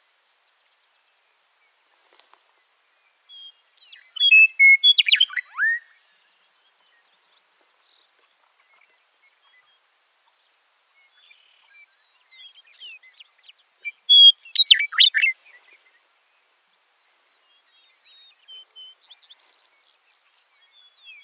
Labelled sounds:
Western Meadowlark (Sturnella neglecta)
- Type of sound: song